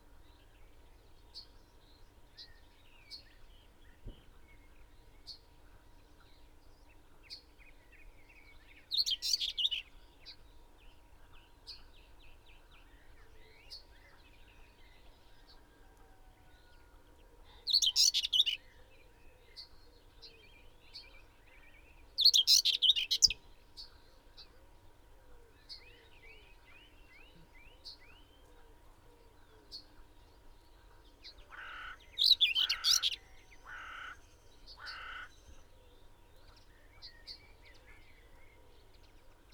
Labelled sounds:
Common Whitethroat (Curruca communis)
- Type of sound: song